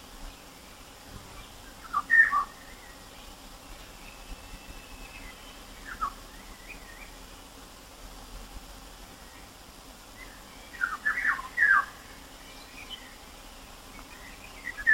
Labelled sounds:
Eurasian Golden Oriole (Oriolus oriolus)
- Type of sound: song